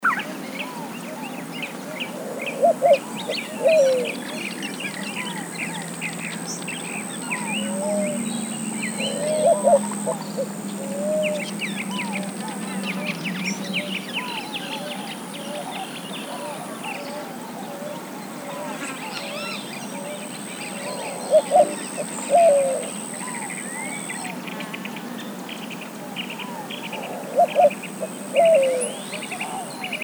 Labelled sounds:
White-winged Dove (Zenaida asiatica)
- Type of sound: song
- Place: Choluteca, Choluteca, Departamento de Choluteca, Honduras
- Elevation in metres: 60
- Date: 2021-01-16 06:00
- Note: Recorded with a Sennheiser ME66/K6 and Olympus LS-P4. Rec Level: Medium